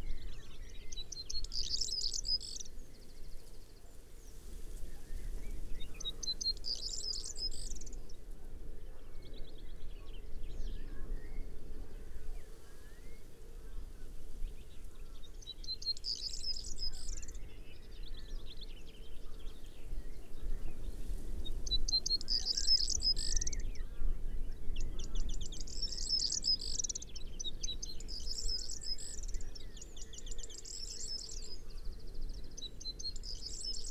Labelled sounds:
Corn Bunting (Emberiza calandra)
- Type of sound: song